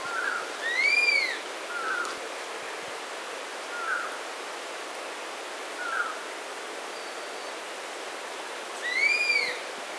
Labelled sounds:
Venezuelan Flycatcher (Myiarchus venezuelensis)
- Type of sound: call
- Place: Ecoparque Los Besotes, Valledupar, Cesar, Colombia
- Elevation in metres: 900
- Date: 2018-12-08 08:30